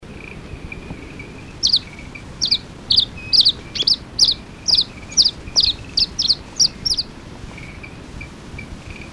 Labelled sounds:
Glossy Flowerpiercer (Diglossa lafresnayii)
- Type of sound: song
- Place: Carchi: Cerro Mongus, Ecuador
- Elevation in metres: 3550
- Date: 1992-03-22